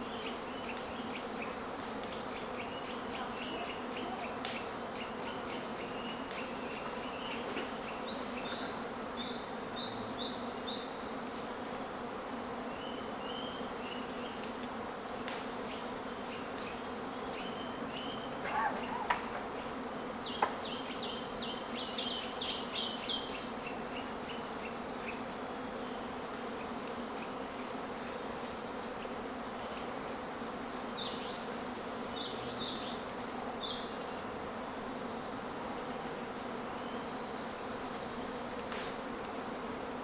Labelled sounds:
Long-tailed Tit (Aegithalos caudatus)
- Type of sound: call